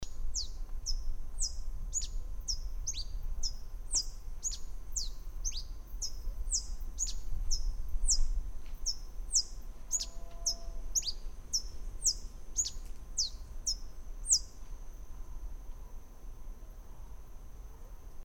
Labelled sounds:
Buff-throated Warbling Finch (Microspingus lateralis)
- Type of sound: song
- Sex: male
- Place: Monte Verde, Camanducaia, Minas Gerais State, Brazil
- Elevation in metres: 1600